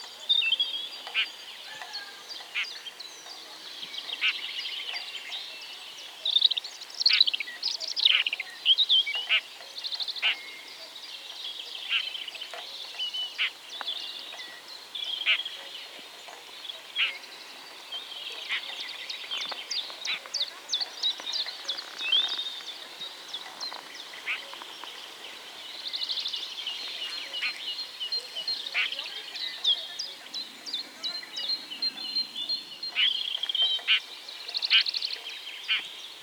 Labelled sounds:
Red-backed Shrike (Lanius collurio)